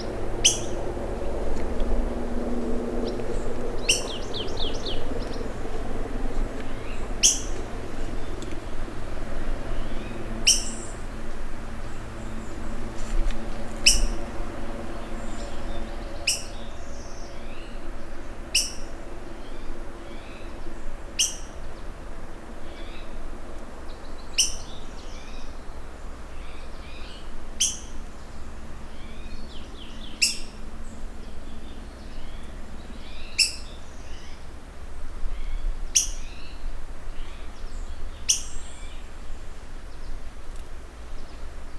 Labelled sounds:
Black-headed Grosbeak (Pheucticus melanocephalus)
- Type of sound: call